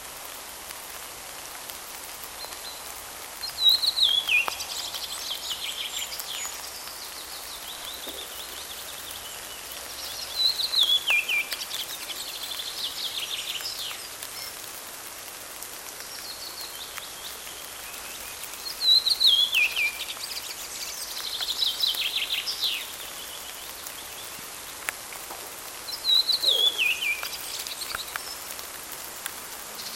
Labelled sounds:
Redwing (Turdus iliacus)
- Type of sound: song